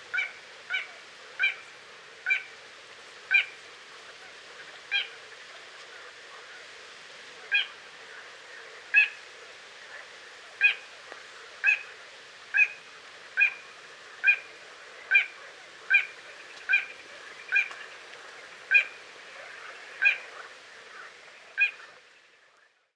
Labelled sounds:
Little Crake (Zapornia parva)
- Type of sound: song